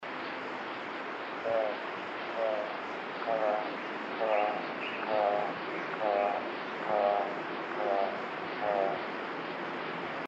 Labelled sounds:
Spot-billed Toucanet (Selenidera maculirostris)
- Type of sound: song
- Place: Rio Gomes, Sertão de Barra do Una, São Sebastião, São Paulo, Brazil
- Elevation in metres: 250
- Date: 2016-12-15 11:21
- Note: DCB 732-6f